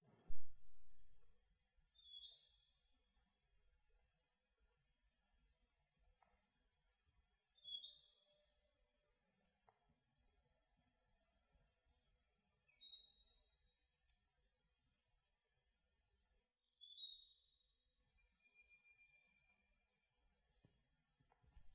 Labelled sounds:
Yellow-bellied Warbler (Abroscopus superciliaris)
- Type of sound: song
- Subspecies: superciliaris
- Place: Chongzuo, Guangxi, China
- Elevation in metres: 220
- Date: 2023-02-25 08:13